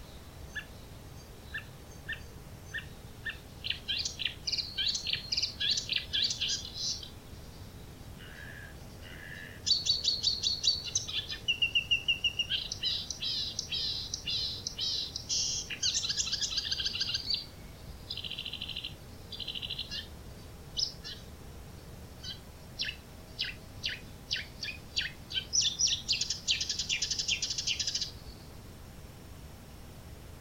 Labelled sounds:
Marsh Warbler (Acrocephalus palustris)
- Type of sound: song